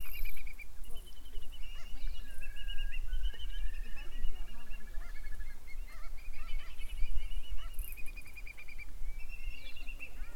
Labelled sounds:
Eurasian Whimbrel (Numenius phaeopus)
- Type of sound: flight call
- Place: Broome Bird Observatory, Western Australia, Australia
- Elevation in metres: 20
- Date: 2022-04-19 17:30
- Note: Flight calls - migrating